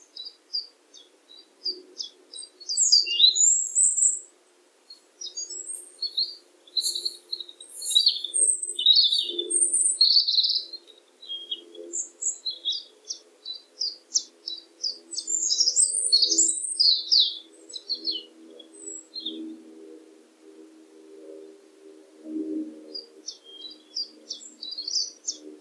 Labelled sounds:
European Robin (Erithacus rubecula)
- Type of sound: song